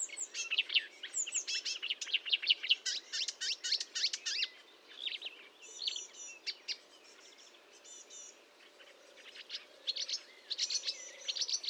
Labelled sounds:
Marsh Warbler (Acrocephalus palustris)
- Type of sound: song